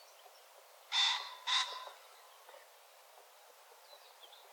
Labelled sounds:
Common Pheasant (Phasianus colchicus)
- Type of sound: call
- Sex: male
- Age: adult
- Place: Ger, Pyrénées-Atlantiques, Aquitaine, France
- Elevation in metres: 420
- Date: 2021-05-15 11:30